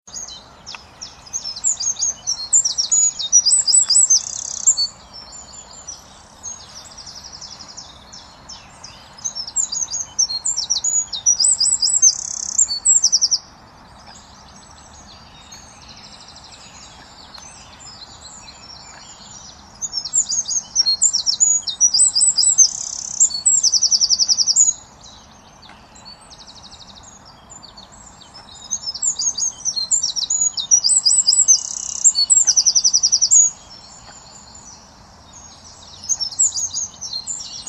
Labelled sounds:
Eurasian Wren (Troglodytes troglodytes)
- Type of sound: song
- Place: Genneper Parken, Eindhoven, Noord-Brabant, Netherlands
- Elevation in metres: 20
- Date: 2020-03-16 06:02